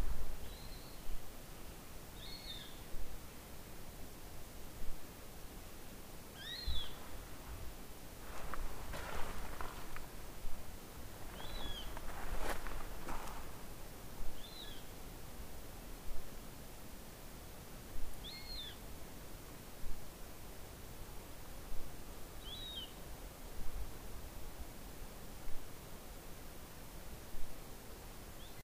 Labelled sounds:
White-throated Hawk (Buteo albigula)
- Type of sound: call